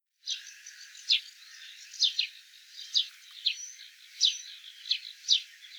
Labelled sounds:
Eurasian Tree Sparrow (Passer montanus)
- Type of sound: call
- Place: Westbroek, De Bilt, Utrecht, Netherlands
- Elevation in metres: 0
- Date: 2017-06-02 14:09